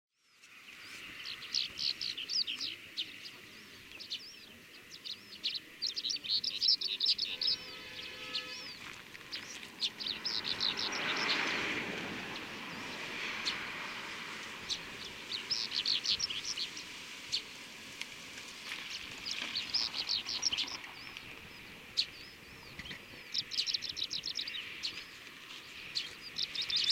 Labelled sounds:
Hume's Short-toed Lark (Calandrella acutirostris)